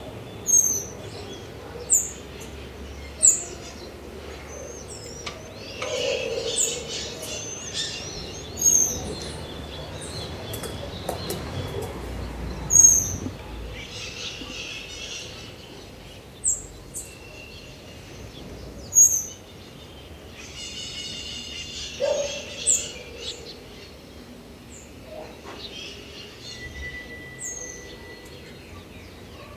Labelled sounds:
Burnished-buff Tanager (Stilpnia cayana)
- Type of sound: call
- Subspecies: chloroptera
- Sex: male
- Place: Caxambu, Minas Gerais, Brazil
- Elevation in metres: 950
- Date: 2022-07-25 08:45